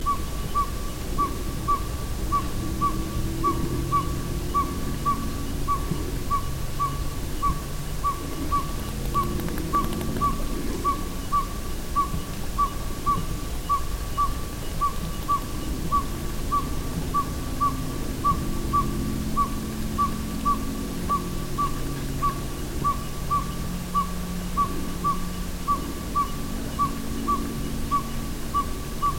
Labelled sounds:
Mountain Pygmy Owl (Glaucidium gnoma)
- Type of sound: song
- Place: San Augustin Etla, camino al bosque, Mexico
- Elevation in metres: 1900
- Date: 2017-01-01 05:00
- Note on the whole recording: wildtronics mono amplified DR05 equipment handled put first as aegolius acadicus